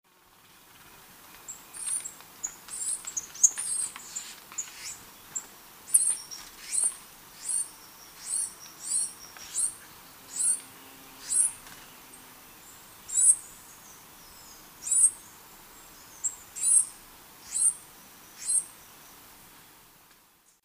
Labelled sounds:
Black-chinned Mountain Tanager (Anisognathus notabilis)
- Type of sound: begging call, call
- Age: adult, juvenile
- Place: Esmeraldas: San Vicente Alto, Cordillera de Lachas, Cotacachi-Cayapas Ecological Reserve, Ecuador
- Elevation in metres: 1750